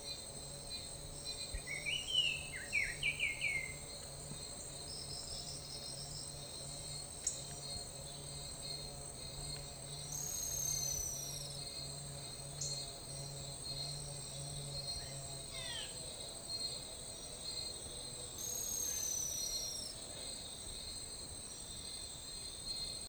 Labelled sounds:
White-whiskered Puffbird (Malacoptila panamensis)
- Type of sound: song? (2 types of vocalizations)
- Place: 30km SE San Lorenzo, Esmeraldas, Ecuador
- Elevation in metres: 120
- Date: 1997-07-26 18:00
- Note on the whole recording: Songs from a male. Both descending 'tseeeee' and the slightly rising, shorter notes from this individual